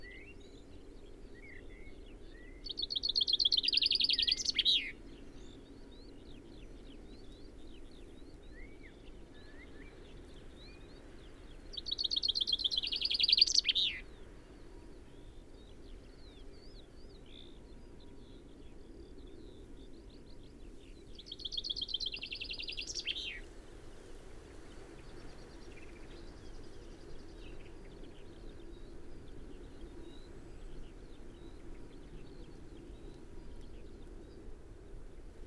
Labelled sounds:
Common Chaffinch (Fringilla coelebs)
- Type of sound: song
- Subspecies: coelebs
- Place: Ryedale District, (near Weaverthorpe), North Yorkshire, England, United Kingdom
- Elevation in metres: 100
- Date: 2022-05-27 05:58